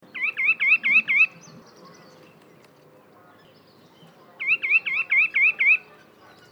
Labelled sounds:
White-breasted Nuthatch (Sitta carolinensis)
- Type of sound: song
- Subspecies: aculeata
- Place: Taylor Ranch, Placer County, California, United States
- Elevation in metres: 380
- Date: 2017-04-21 09:13